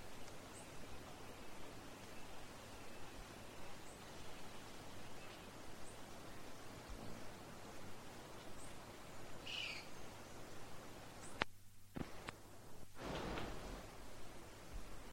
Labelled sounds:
Cinnamon-breasted Tody-Tyrant (Hemitriccus cinnamomeipectus)